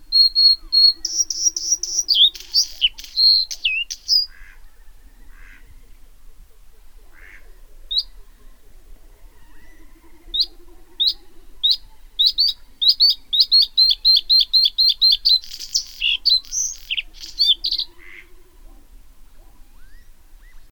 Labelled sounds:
Bluethroat (Luscinia svecica)
- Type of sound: song